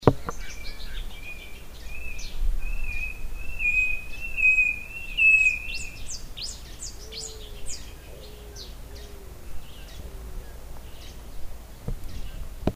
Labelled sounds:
Brushland Tinamou (Nothoprocta cinerascens)
- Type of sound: song
- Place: Aeropuerto de Villa Reynolds, Mercedes, San Luis, Argentina
- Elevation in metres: 200
- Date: 2012-02-06